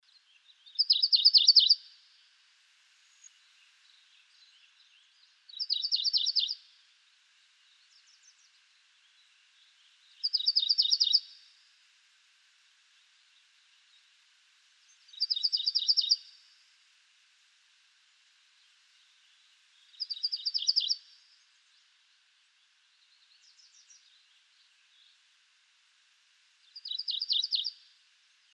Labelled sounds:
MacGillivray's Warbler (Geothlypis tolmiei)
- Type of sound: song
- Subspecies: monticola
- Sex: male
- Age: adult
- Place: Kingston Canyon, Toiyabe Range, Nevada, United States
- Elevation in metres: 2100
- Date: 2018-06-06 06:16
- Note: individual no 8 recorded today